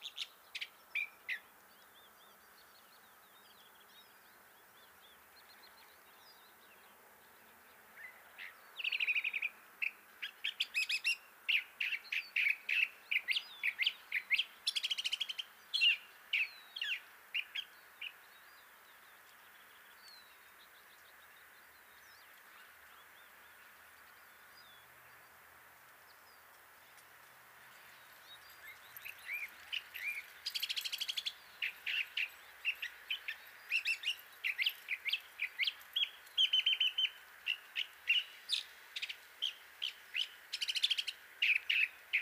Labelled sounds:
California Thrasher (Toxostoma redivivum)
- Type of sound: song